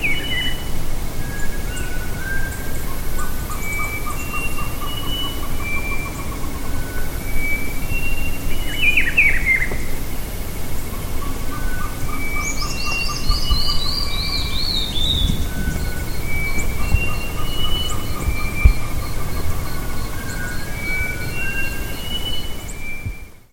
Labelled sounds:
Chestnut-breasted Wren (Cyphorhinus thoracicus)
- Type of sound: song